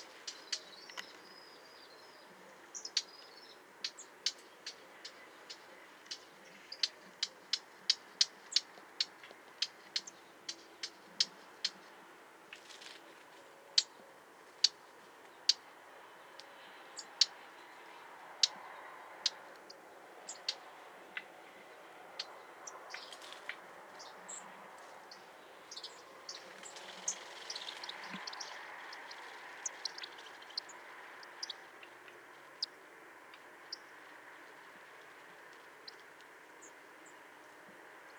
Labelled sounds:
Yellowhammer (Emberiza citrinella)